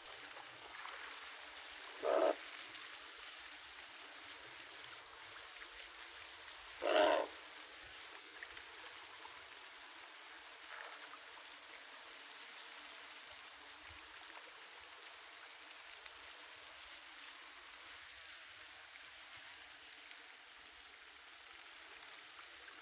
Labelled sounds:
Great Blue Heron (Ardea herodias)